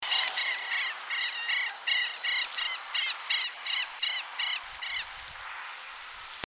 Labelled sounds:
Southern Lapwing (Vanellus chilensis)
- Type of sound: alarm call, call, flight call
- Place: Reserva Natural El Natri, Arauco, Bío Bío, Chile
- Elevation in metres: 40
- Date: 2020-02-24 15:30